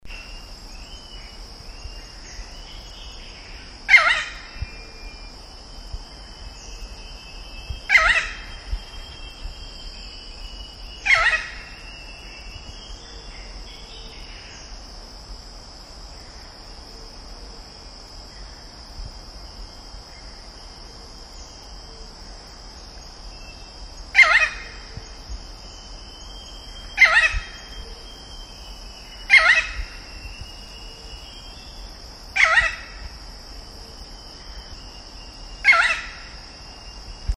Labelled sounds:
Black-faced Friarbird (Philemon moluccensis)
- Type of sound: call
- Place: Bara Village, Buru, Moluccas, Indonesia
- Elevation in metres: 5
- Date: 2009-11-02 05:06